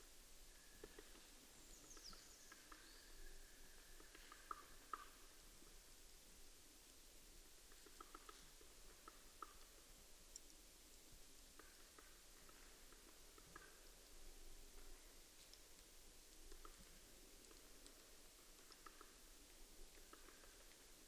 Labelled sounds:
Hazel Grouse (Tetrastes bonasia)
- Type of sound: song